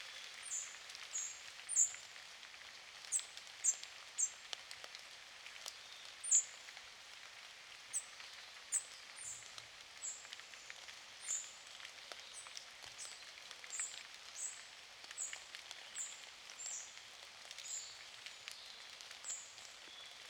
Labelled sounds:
Spotted Flycatcher (Muscicapa striata)
- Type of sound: alarm call, call
- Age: adult, juvenile
- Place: Chassey, Côte-d'Or, Bourgogne-Franche-Comté, France
- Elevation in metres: 320
- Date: 2023-07-04 07:00
- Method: in the hand